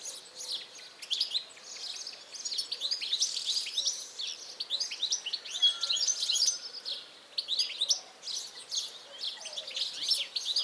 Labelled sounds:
European Goldfinch (Carduelis carduelis)
- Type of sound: song
- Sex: male
- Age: adult
- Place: Tierra de Barros (near Hornachos), Badajoz, Extremadura, Spain
- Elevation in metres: 550
- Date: 2020-05-02 08:00